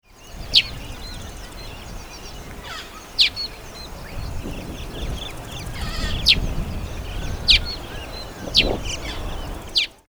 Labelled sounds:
Shelley's Sparrow (Passer shelleyi)
- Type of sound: call
- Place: Soda Plain, Ethiopia
- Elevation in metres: 1500
- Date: 2013-04-22 15:00